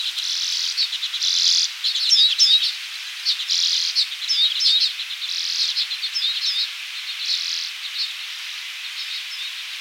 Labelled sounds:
Lesser Redpoll (Acanthis cabaret)
- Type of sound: song
- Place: Gemeinde Sölden (near Vent), Imst, Tirol, Austria
- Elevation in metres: 2000
- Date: 2017-07-07 10:00